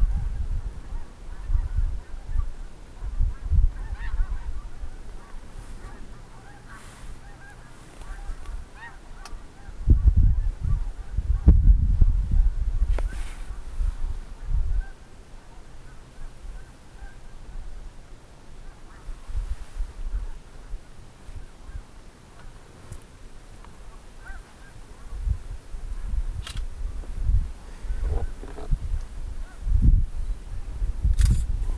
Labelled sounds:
Snow Goose (Anser caerulescens)
- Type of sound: flight call